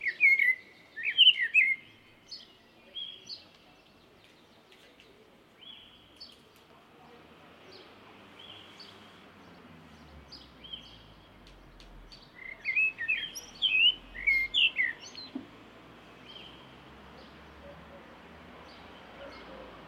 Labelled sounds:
Common Blackbird (Turdus merula)
- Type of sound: song
- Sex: male
- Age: adult
- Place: Montaña Central (near Mieres), Asturias, Principado de Asturias, Spain
- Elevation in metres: 200
- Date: 2020-05-12 12:00
- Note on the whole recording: Video: Turdus merula